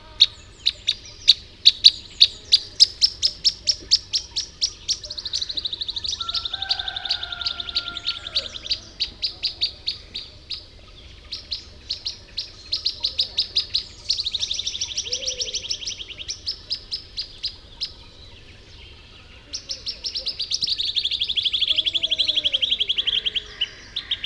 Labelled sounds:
Western Rock Nuthatch (Sitta neumayer)
- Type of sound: call, song
- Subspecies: zarudnyi
- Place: Lesvos, Northern Aegean, Egeo, Anaxos, Greece
- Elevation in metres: 10
- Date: 2016-06-02 07:00